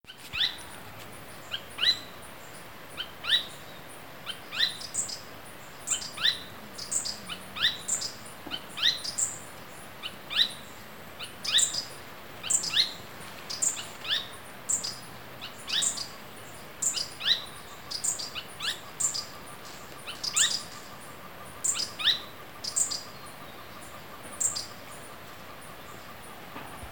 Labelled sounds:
Azara's Spinetail (Synallaxis azarae)
- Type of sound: song
- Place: Molagavita, Santander, Colombia
- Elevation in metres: 2600
- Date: 2017-09-11 11:00